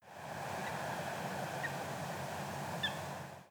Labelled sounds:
Eurasian Coot (Fulica atra)
- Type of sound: nocturnal flight call
- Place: Göksu deltası, Silifke, Mersin, Turkey
- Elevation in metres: 0
- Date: 2020-12-20 21:50